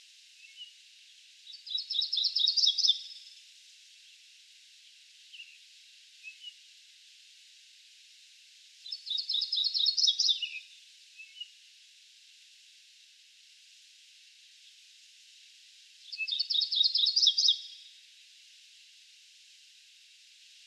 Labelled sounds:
MacGillivray's Warbler (Geothlypis tolmiei)
- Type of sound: song